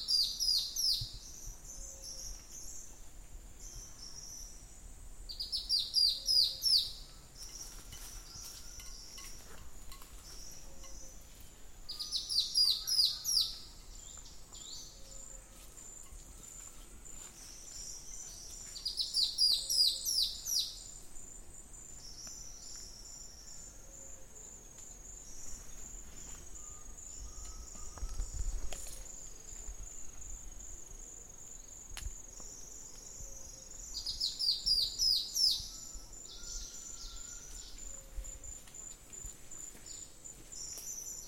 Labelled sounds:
Black-throated Antbird (Myrmophylax atrothorax)
- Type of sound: song